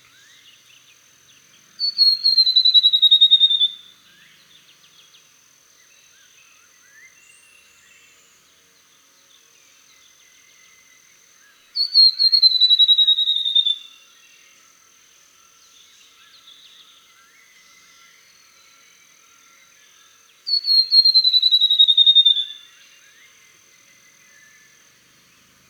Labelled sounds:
Grey-throated Babbler (Stachyris nigriceps)
- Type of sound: song